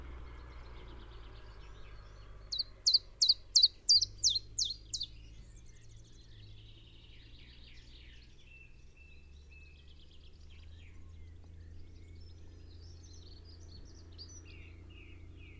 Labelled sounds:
Common Chiffchaff (Phylloscopus collybita)
- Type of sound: song
- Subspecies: collybita
- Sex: male
- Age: adult
- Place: Ryedale District (near West Lutton), North Yorkshire, England, United Kingdom
- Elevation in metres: 90
- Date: 2023-04-02 07:35